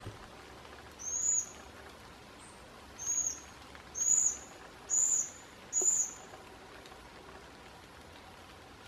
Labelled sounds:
Yellow-olive Flatbill (Tolmomyias sulphurescens)
- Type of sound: song
- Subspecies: cinereiceps
- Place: Lago Sac Peten, finca HarmonyStation, Remate, Petén, Guatemala
- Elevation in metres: 120
- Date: 2016-10-21 09:30